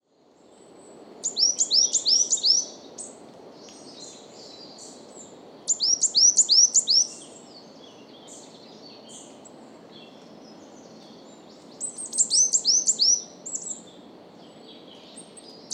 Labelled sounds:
Coal Tit (Periparus ater)
- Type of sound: song
- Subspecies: vieirae
- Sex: male
- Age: adult
- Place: Sisalde, Ames, A Coruña, Galicia, Spain
- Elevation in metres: 30
- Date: 2023-09-30 12:30